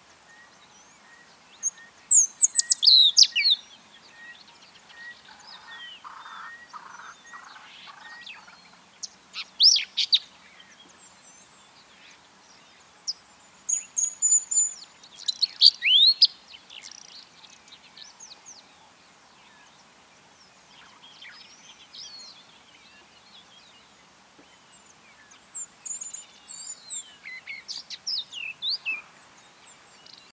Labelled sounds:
Sabota Lark (Calendulauda sabota)
- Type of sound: song